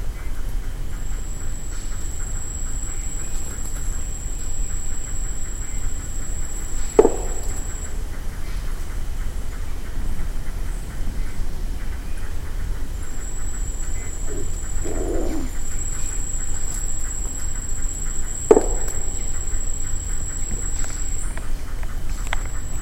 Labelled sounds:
Red-necked Woodpecker (Campephilus rubricollis)
- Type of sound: drumming